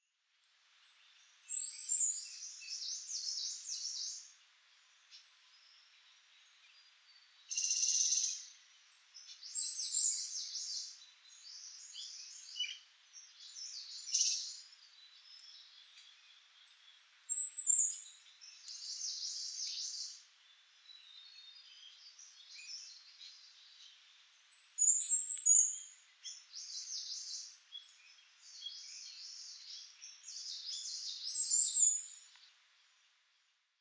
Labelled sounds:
Snowy-browed Flycatcher (Ficedula hyperythra)
- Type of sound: song
- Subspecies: hyperythra
- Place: Phou Sam Soum, Xiangkhouang, Laos
- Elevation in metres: 2200
- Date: 2023-04-24 06:45
- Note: Also some fulvettas sp. calling (Yunnan?)